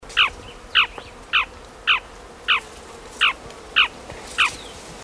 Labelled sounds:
Ampay Tapaculo (Scytalopus whitneyi)
- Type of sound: call
- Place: near Abancay, Peru
- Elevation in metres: 3650
- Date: 2008-12-03 09:00